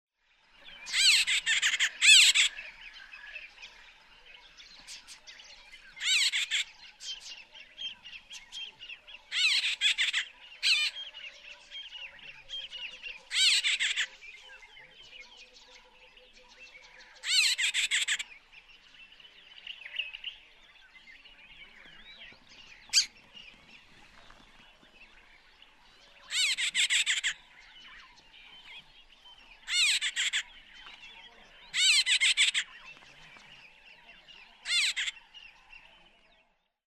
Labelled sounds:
Black-lored Babbler (Turdoides sharpei)
- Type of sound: song
- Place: Lake Mburo National Park, Kiruhura, Western Region, Uganda
- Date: 2022-07-01 07:00